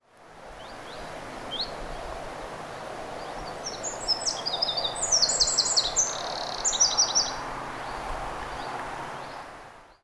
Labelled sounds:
Eurasian Wren (Troglodytes troglodytes)
- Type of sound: call, song
- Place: Parque Natural de L'Albufera de Valencia --Devesa de l'Albufera, Spain
- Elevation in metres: 0
- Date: 2021-02-14 10:36
- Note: Pinada con sotobosque muy tupido